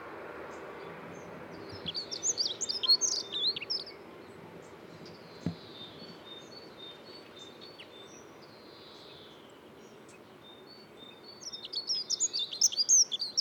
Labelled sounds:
Dunnock (Prunella modularis)
- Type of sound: song
- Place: Hägendorf, Olten, Solothurn, Switzerland
- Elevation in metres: 500
- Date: 2018-03-31 12:00